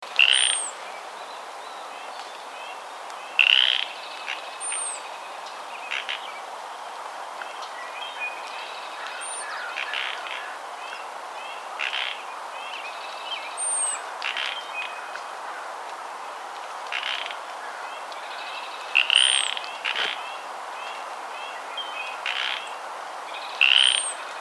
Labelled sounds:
American Robin (Turdus migratorius)
- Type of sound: call
- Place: Tualatin River NWR, Washington County, Oregon, United States
- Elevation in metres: 40
- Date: 2019-04-14 13:36